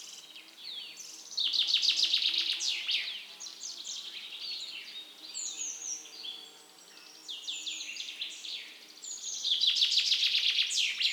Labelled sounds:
Common Chaffinch (Fringilla coelebs)
- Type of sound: song